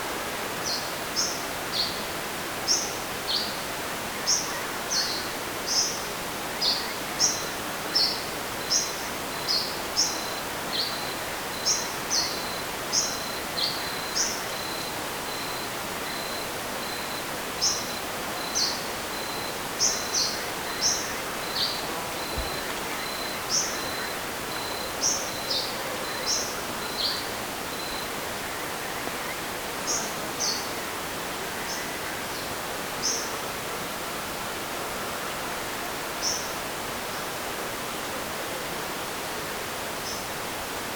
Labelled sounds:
White-tailed Crested Flycatcher (Elminia albonotata)